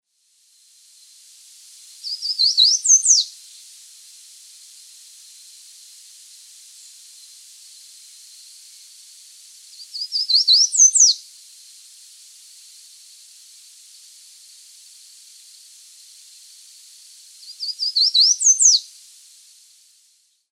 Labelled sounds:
Golden-crowned Warbler (Basileuterus culicivorus)
- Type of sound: song
- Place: PN Chaco, Chaco, Argentina